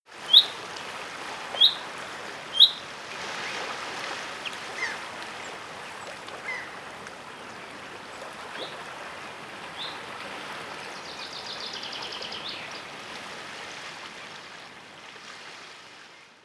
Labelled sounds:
Common Chaffinch (Fringilla coelebs)
- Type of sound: call, flight call, song
- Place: Uutela, Helsinki, Uusimaa, Finland
- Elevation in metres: 0
- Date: 2020-04-14 06:00